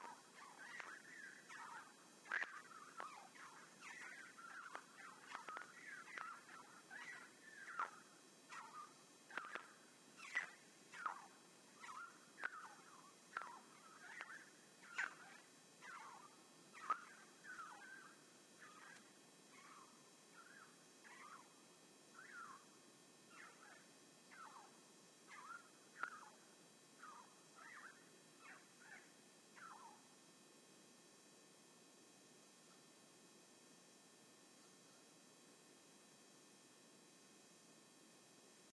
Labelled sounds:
Dusky Friarbird (Philemon fuscicapillus)
- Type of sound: song